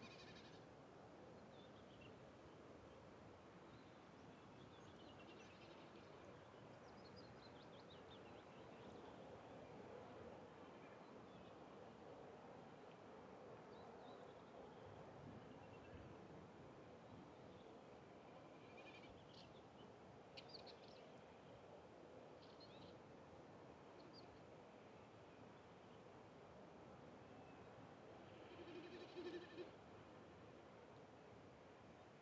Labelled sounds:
Common Snipe (Gallinago gallinago)
- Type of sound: Flight courtship